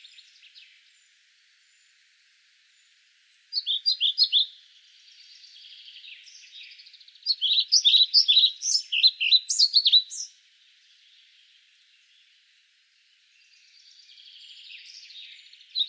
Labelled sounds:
European Pied Flycatcher (Ficedula hypoleuca)
- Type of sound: song